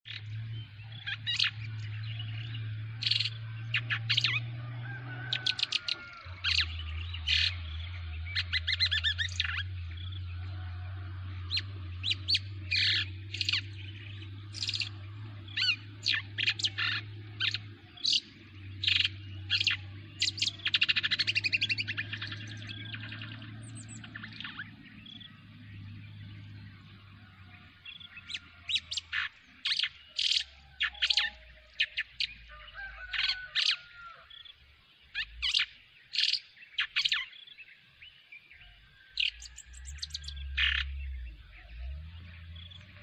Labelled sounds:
White-browed Sparrow-Weaver (Plocepasser mahali)
- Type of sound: song
- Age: adult
- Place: Mandegee farm, oloitoktok, Kenya
- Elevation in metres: 1500
- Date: 2020-11-10 5:54
- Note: bird singing in a low bush near a tree with nests